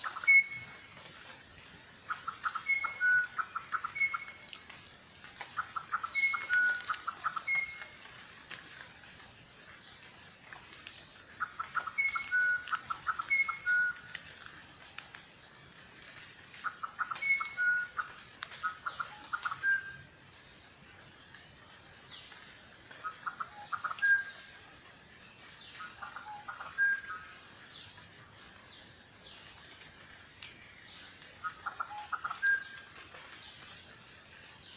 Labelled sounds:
Song Wren (Cyphorhinus phaeocephalus)
- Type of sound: song